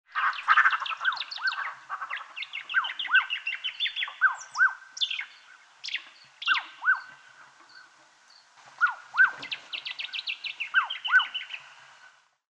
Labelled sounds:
White-browed Sparrow-Weaver (Plocepasser mahali)
- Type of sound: song
- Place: Erongo Wilderness Lodge, Namibia
- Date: 2016-11-12 5:15